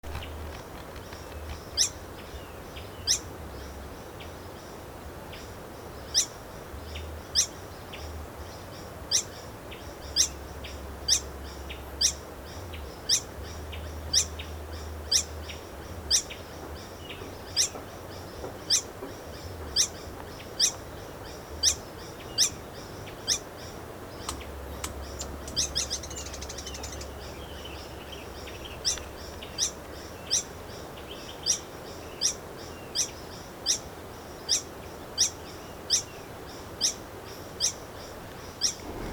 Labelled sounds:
Green Hermit (Phaethornis guy)
- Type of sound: call
- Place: Jardín, Antioquia, Colombia
- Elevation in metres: 1900
- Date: 2012-01-18 08:30
- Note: En Lek